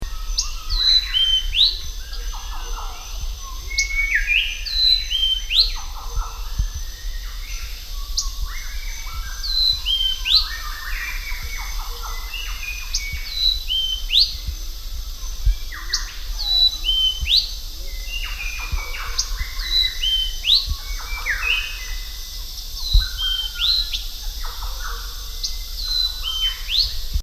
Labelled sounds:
Yellow-breasted Boatbill (Machaerirhynchus flaviventer)
- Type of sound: song
- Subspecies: flaviventer
- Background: Green Oriole (Oriolus flavocinctus)
- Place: Iron Range National Park, QLD, Australia
- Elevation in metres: 100